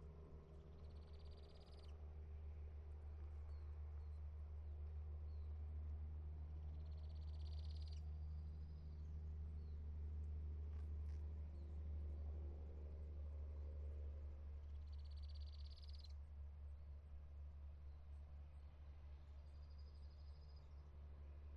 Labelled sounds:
Black-throated Thistletail (Asthenes harterti)
- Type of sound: song